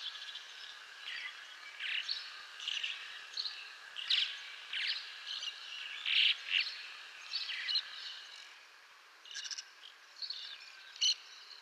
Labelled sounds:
Southern Martin (Progne elegans)
- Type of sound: call